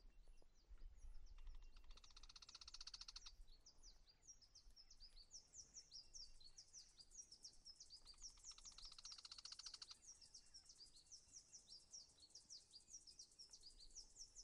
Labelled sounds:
Flammulated Treehunter (Thripadectes flammulatus)
- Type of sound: song